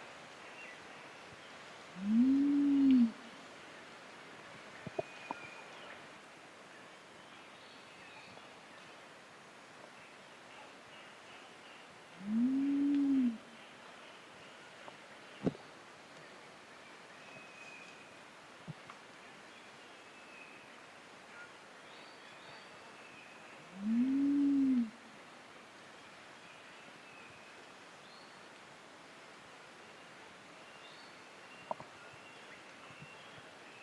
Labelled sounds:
Green Imperial Pigeon (Ducula aenea)
- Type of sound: call